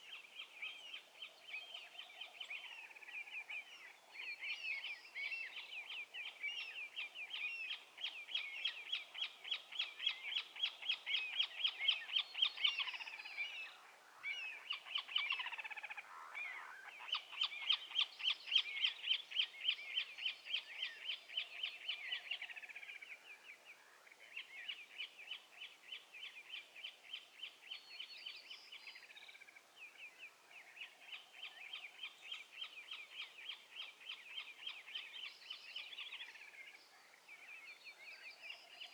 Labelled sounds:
Semipalmated Plover (Charadrius semipalmatus)